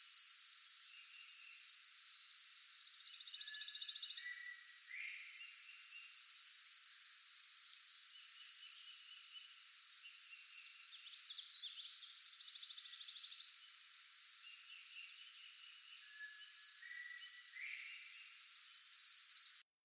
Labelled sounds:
Northern Bobwhite (Colinus virginianus)
- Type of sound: call
- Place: McClellanville, Charleston County, South Carolina, United States
- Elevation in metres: 20
- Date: 2016-05-17 11:00
- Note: Heard from wet forest bordering marsh